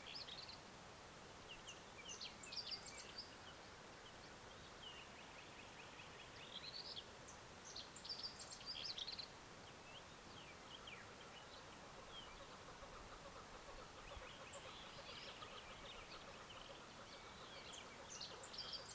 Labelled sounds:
Chukar Partridge (Alectoris chukar)
- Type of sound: song